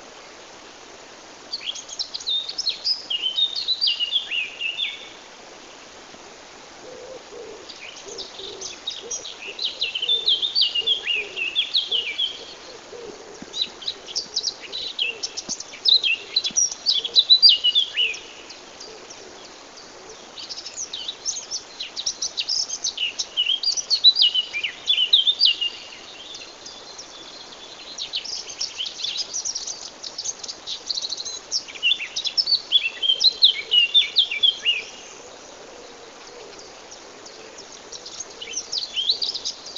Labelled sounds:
Eurasian Blackcap (Sylvia atricapilla)
- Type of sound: song